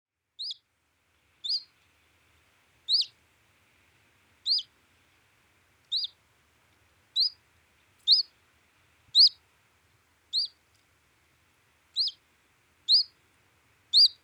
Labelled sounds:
Common Chiffchaff (Phylloscopus collybita)
- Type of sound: call
- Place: Hulsig, Skagen, Frederikshavn Municipality, North Denmark Region, Denmark
- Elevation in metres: 10
- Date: 2019-10-03 10:30
- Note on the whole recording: Could be a sex-specific male call, used by adults during both migrating and breeding seasons - well, as a hypothesis only. Having chased this 'Sweeoo' or more 'Tjylu' like calls for the last years i found that the 'tjylu'-calling birds tend to use the call in series and often in rather dense series like here with the same element variation that we find in the song. So maybe ... we need to shoot some and look inside ... :-)